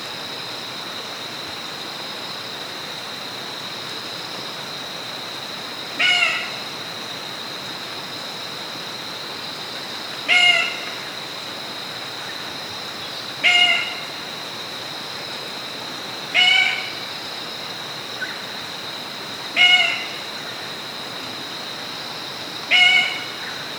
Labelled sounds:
Violet Crow (Corvus violaceus)
- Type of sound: call